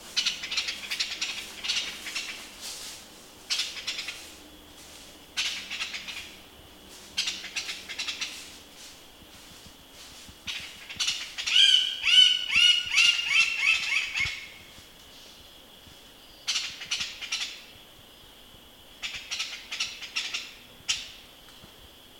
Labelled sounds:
Bay Woodpecker (Blythipicus pyrrhotis)
- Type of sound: call
- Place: KM21, Doi Angkhang, Chiang Mai, Thailand
- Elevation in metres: 1750
- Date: 2014-03-01 18:15
- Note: 4 birds together. Evergreen forest with bamboo, below km 21, northeast of Ban Luang , at 1750m. Dusk